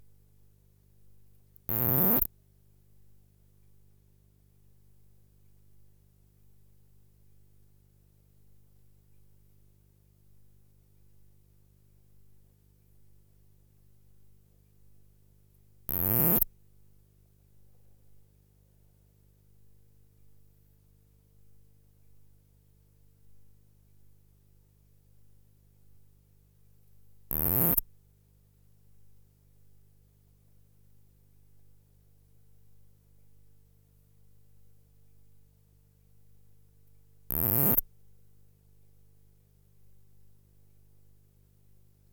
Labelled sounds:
Poecilimon lodosi
- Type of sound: calling song